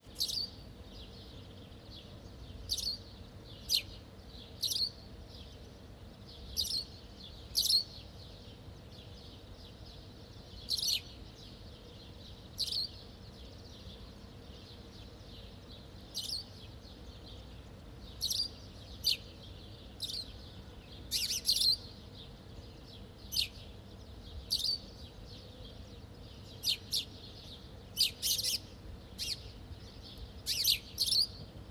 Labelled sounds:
Spanish Sparrow (Passer hispaniolensis)
- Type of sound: song
- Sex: male
- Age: adult
- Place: 10 - 15 (near Yeroskipou), Paphos, Cyprus
- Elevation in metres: 10
- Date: 2023-04-16 06:00
- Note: Song from male of pair in bush